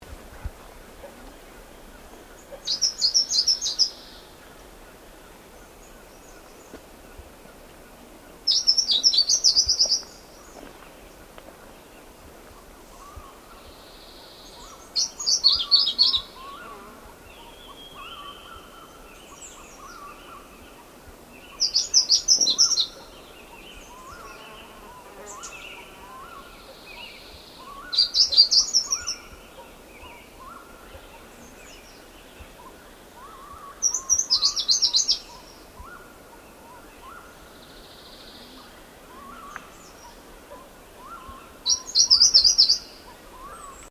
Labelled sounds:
Grey-cheeked Warbler (Phylloscopus poliogenys)
- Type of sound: song
- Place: Bompu, Arunachal Pradesh, India
- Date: 2009-02-17